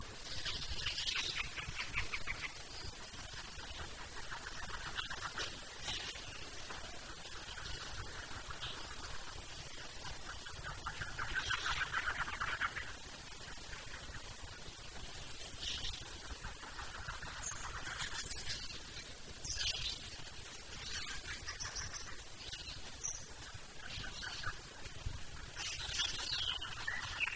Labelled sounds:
Citreoline Trogon (Trogon citreolus)
- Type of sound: call, song
- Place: SE of Sayulita Nayarit Mexico, Mexico
- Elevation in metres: 40
- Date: 2017-06-17 08:00